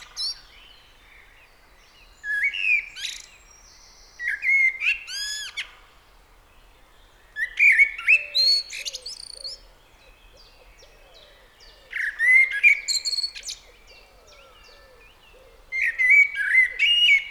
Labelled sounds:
Common Blackbird (Turdus merula)
- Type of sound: song